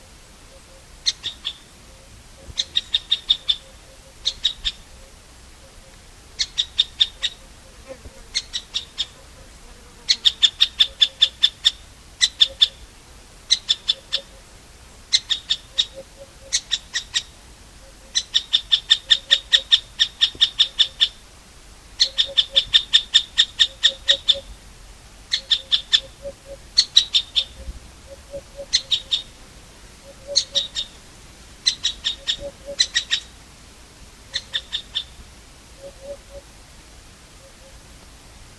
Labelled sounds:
Middle Spotted Woodpecker (Dendrocoptes medius)